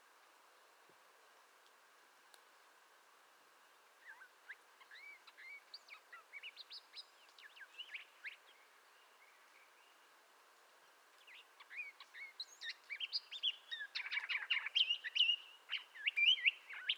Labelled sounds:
Curve-billed Thrasher (Toxostoma curvirostre)